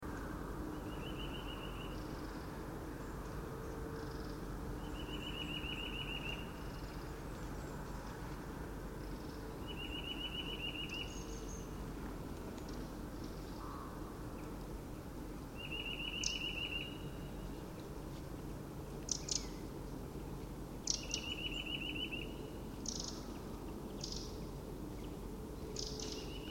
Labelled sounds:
Eurasian Nuthatch (Sitta europaea)
- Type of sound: call
- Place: Le Montellier, Ain, Auvergne-Rhône-Alpes, France
- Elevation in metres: 280
- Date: 2018-12-28 08:30